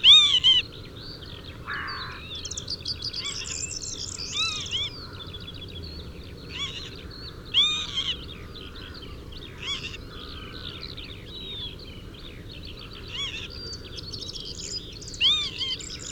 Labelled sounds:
Northern Lapwing (Vanellus vanellus)